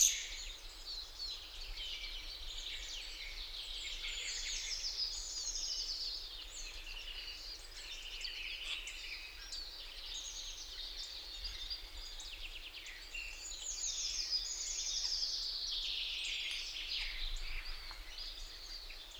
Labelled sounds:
Common Starling (Sturnus vulgaris)